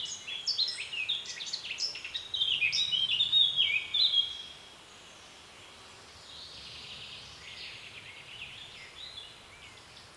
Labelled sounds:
Eurasian Blackcap (Sylvia atricapilla)
- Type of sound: song